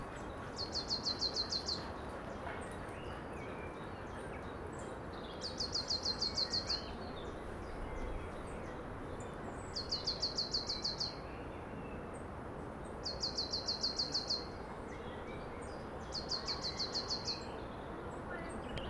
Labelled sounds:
Coal Tit (Periparus ater)
- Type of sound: song
- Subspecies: hibernicus
- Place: Cork, Cork City, County Cork, Ireland
- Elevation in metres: 0
- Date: 2017-04-06 16:30
- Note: Alternate song type not infrequently given at least locally in Cos. Cork and Wexford. Whether this is just a dialect or something unique to hibernicus needs to be examined